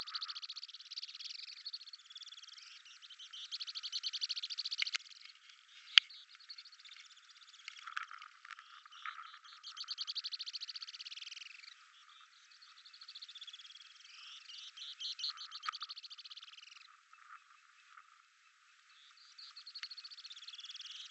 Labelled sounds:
Many-striped Canastero (Asthenes flammulata)
- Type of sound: song
- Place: Cajamarca, Cajamarca, Peru
- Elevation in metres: 3800
- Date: 2017-09-04 07:00
- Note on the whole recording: Filtered between 1000 to 8000 KHz. Habitat: puna grassland. Bird standing on a pole. Partially cloudy